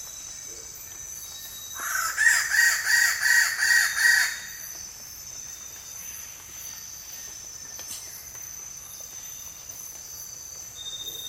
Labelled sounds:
Standardwing (Semioptera wallacii)
- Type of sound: song